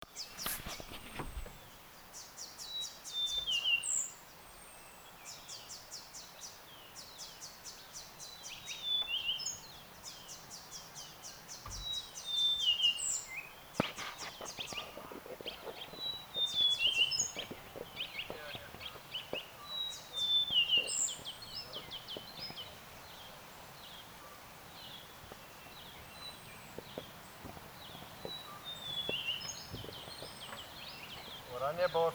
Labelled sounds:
Orange Ground Thrush (Geokichla gurneyi)
- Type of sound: song
- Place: Schnell Kop, haernertsburg, Limpopo, South Africa
- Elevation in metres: 1900
- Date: 2018-11-21 07:00